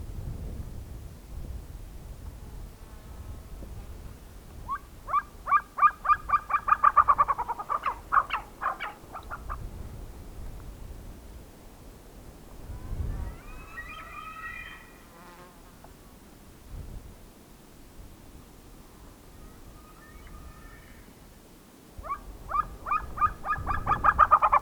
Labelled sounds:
Tibetan Snowcock (Tetraogallus tibetanus)
- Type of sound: call
- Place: Yushu, Qinghai, China
- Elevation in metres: 4900
- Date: 2013-06-10 12:00
- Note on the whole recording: Approx. location, pass s Nangqien, +8 degrees Celcius, blue sky